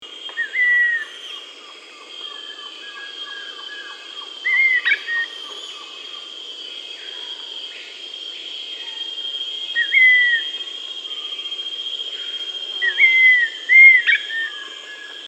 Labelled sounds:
Cinnamon Attila (Attila cinnamomeus)
- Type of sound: song
- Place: Cristalino Jungle Lodge, MT, Brazil
- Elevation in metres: 250
- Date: 2009-09-20 08:30